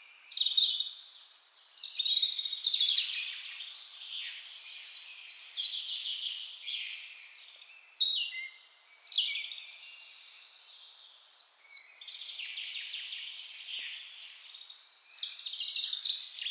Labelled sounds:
Willow Tit (Poecile montanus)
- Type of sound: song